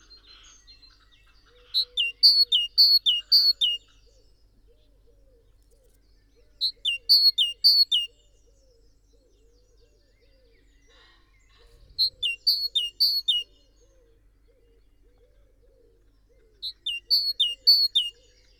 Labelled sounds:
Great Tit (Parus major)